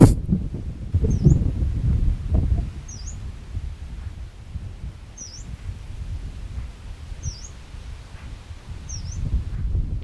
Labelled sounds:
Yellow-browed Warbler (Phylloscopus inornatus)
- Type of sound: call
- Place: Turøy, Øygarden, Vestland, Norway
- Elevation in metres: 20
- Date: 2022-09-30 12:00